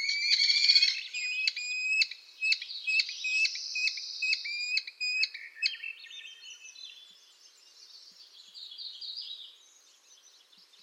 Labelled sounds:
Merlin (Falco columbarius)
- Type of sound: call